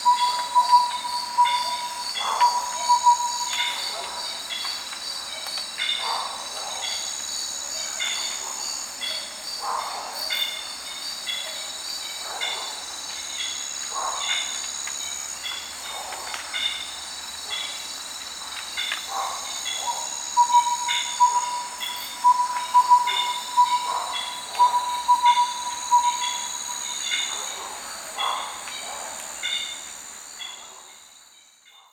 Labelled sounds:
Collared Owlet (Taenioptynx brodiei)
- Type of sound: song